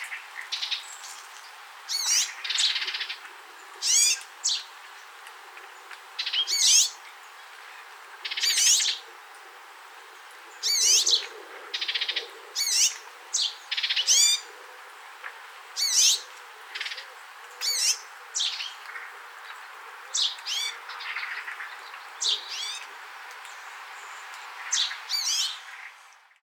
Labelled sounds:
European Serin (Serinus serinus)
- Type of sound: call